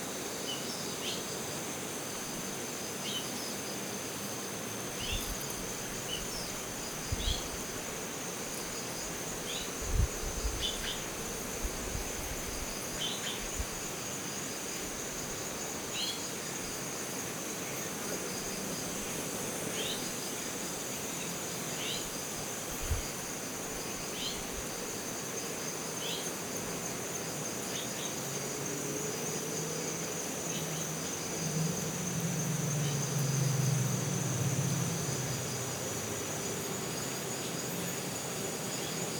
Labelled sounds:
Taiwan Blue Magpie (Urocissa caerulea)
- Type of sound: call